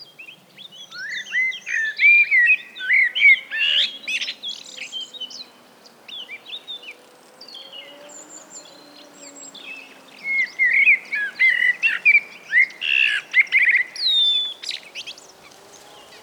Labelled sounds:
Common Blackbird (Turdus merula)
- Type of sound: song